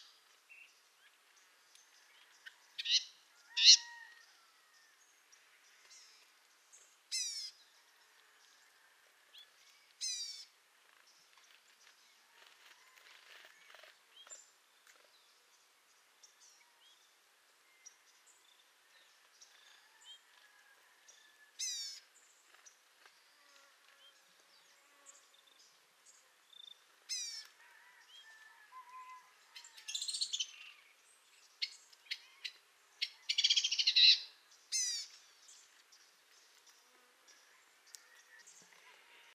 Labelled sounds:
Warbling Vireo (Vireo gilvus)
- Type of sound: call